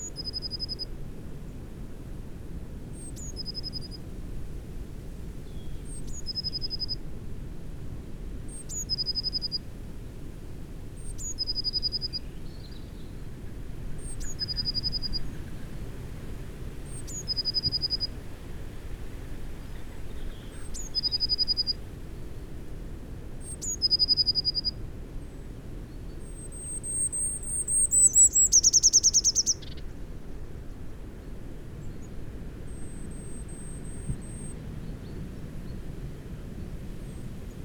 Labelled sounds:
Eurasian Blue Tit (Cyanistes caeruleus)